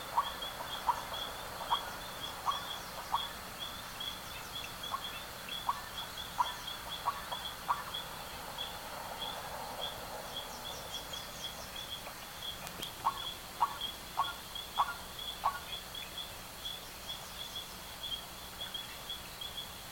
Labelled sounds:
Cauca Guan (Penelope perspicax)
- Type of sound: song